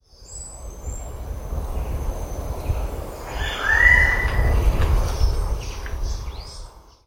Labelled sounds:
Guianan Cock-of-the-rock (Rupicola rupicola)
- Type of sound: call
- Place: La Escalera, Bolívar, Venezuela
- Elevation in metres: -4970
- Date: 2015-02-05 00:00